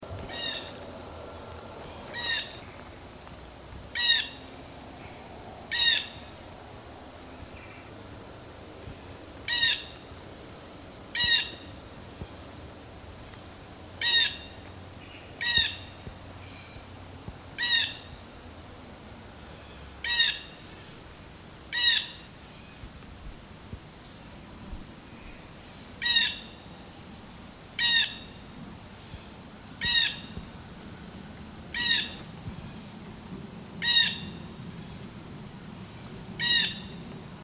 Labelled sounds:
Blue Jay (Cyanocitta cristata)
- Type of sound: call
- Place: Watts Flats Wildlife Management Area, Town of Harmony (near Ashville), Chautauqua County, New York, United States
- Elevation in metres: 440
- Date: 2016-08-24 07:40
- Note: Intervals shortened, no filtering or db boost used